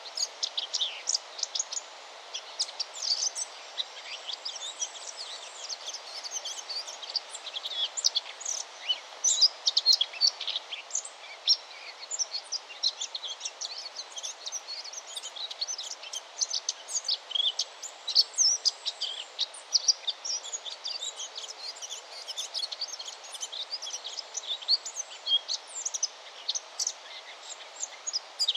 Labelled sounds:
Eurasian Blackcap (Sylvia atricapilla)
- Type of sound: song